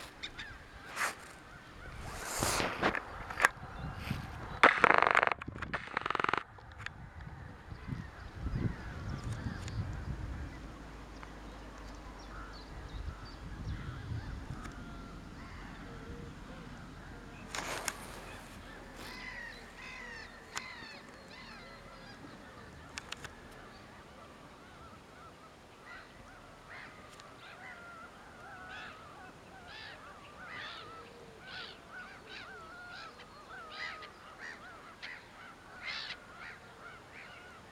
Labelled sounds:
Black-headed Gull (Chroicocephalus ridibundus)